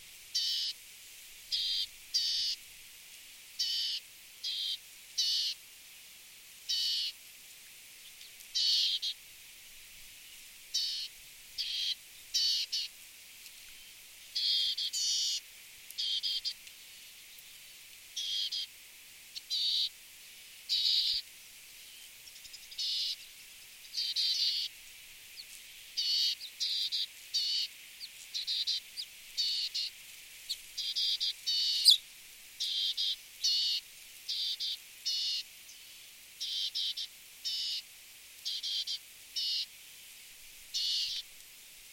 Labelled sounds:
Rock Wren (Salpinctes obsoletus)
- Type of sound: begging call